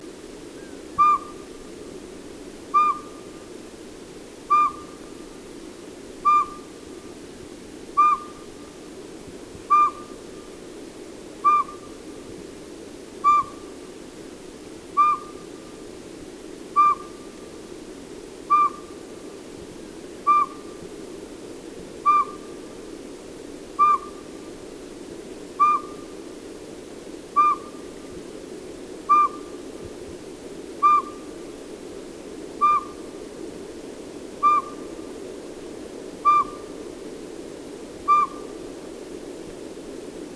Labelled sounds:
Northern Pygmy Owl (Glaucidium californicum)
- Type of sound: call
- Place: Charlton Flat, Angeles National Forest, Los Angeles County, California, United States
- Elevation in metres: 1600
- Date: 2016-03-17 23:48